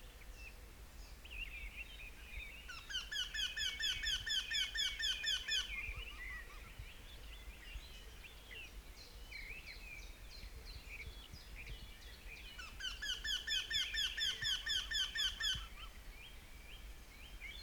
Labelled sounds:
Eurasian Wryneck (Jynx torquilla)